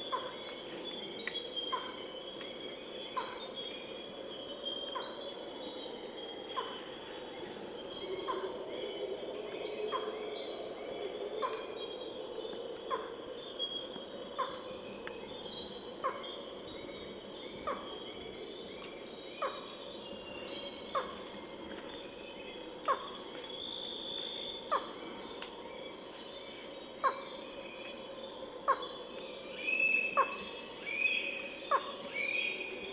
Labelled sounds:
Cryptic Forest Falcon (Micrastur mintoni)
- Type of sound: song